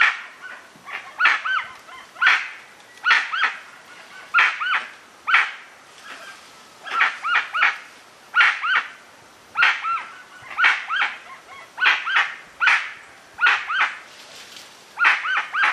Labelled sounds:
Yungas Guan (Penelope bridgesi)